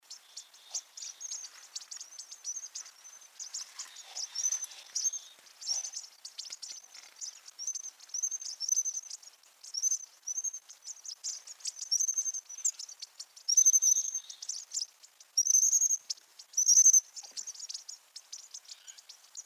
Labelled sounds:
American Bushtit (Psaltriparus minimus)
- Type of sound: call
- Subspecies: plumbeus
- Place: Hunter Mountain, Death Valley National Park, Inyo County, United States
- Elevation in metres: 2000
- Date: 2000-07-08 05:30
- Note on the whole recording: family group; P. m. providentialis sensu Grinnell & Miller